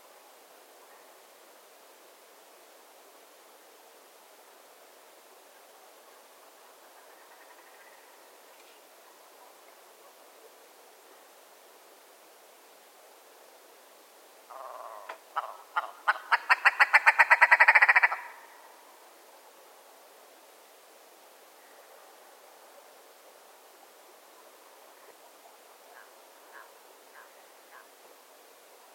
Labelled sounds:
Willow Ptarmigan (Lagopus lagopus)
- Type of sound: song